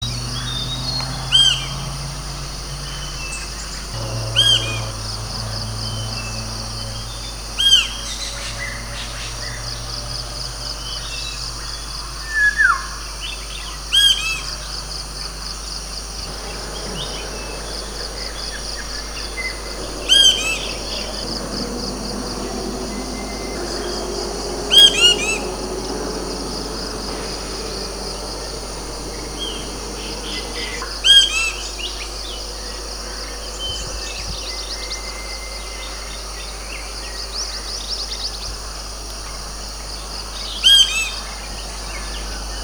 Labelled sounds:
Crimson-winged Woodpecker (Picus puniceus)
- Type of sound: call
- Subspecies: observandus
- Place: Banding Dam area, logging road, Perak, Malaysia
- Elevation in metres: 320
- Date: 2010-08-31 08:00